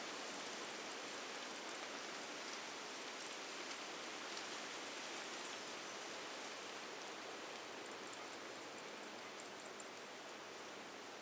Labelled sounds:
Red Fody (Foudia madagascariensis)
- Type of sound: song